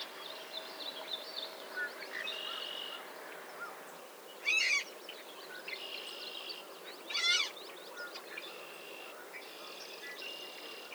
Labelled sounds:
Virginia Rail (Rallus limicola)
- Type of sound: call